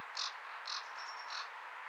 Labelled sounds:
Northern Raven (Corvus corax)
- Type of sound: call
- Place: Berlin-Kreuzberg, Germany
- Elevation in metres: 40
- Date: 2023-08-30 11:06